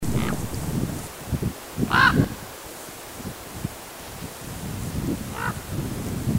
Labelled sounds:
Northern Raven (Corvus corax)
- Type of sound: call
- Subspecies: sinuatus
- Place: Red Rocks Canyon, Las Vegas, Nevada, United States
- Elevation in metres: 1200
- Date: 2009-03-05